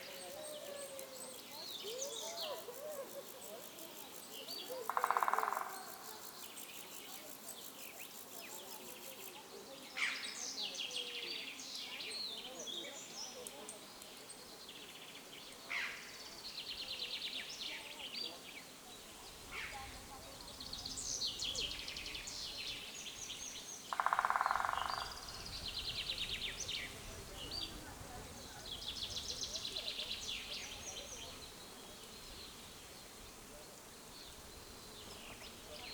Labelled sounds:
Great Spotted Woodpecker (Dendrocopos major)
- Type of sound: drumming